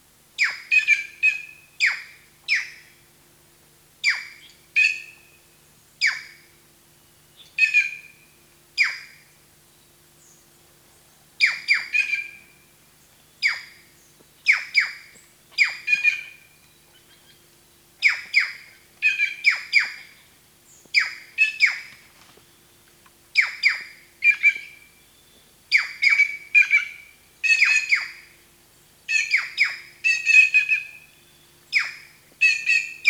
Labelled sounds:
Black-chested Jay (Cyanocorax affinis)
- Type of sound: call